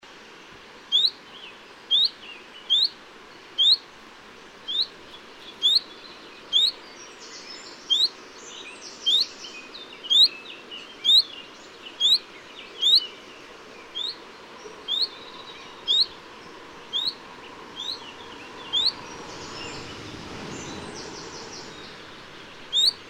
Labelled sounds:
Common Chiffchaff (Phylloscopus collybita)
- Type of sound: call
- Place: Fageda de la Grevolosa, Osona, Catalunya, Spain
- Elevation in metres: 1000
- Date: 2019-06-15 09:00
- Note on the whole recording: Windy. Adult carrying food. Same bird as XC481840